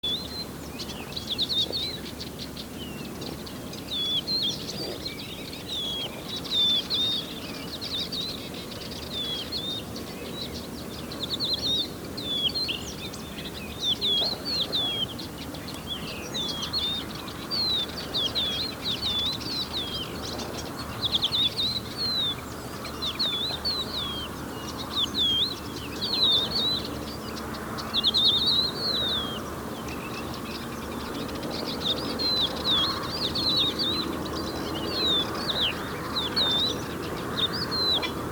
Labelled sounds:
Crested Lark (Galerida cristata)
- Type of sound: call
- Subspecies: magna
- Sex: male
- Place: Karaulbazar District, Bukhara Province, Uzbekistan
- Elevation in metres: 220
- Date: 2014-05-08 05:30